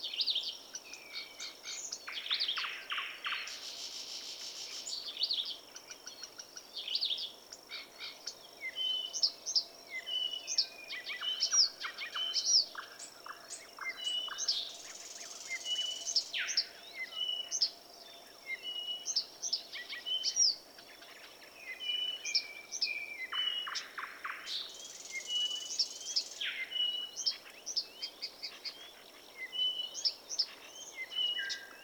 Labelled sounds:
Blyth's Reed Warbler (Acrocephalus dumetorum)